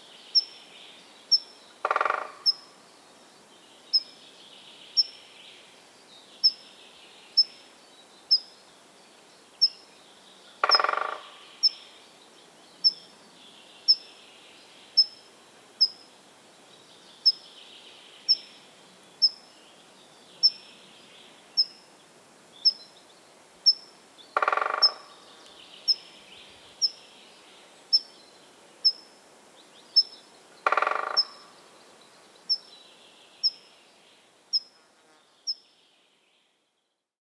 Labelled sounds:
Great Spotted Woodpecker (Dendrocopos major)
- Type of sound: drumming